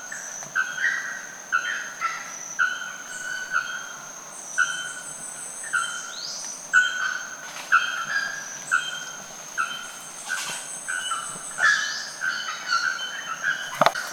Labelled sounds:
Bare-throated Bellbird (Procnias nudicollis)
- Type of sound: song